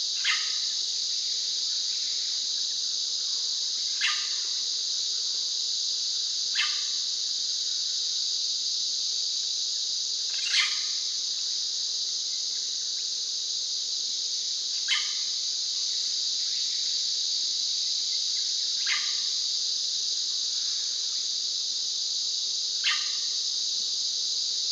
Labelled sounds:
Tooth-billed Bowerbird (Scenopoeetes dentirostris)
- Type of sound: call